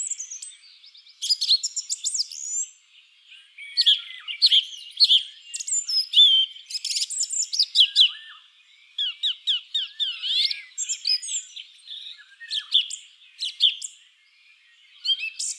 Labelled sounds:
Song Thrush (Turdus philomelos)
- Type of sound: song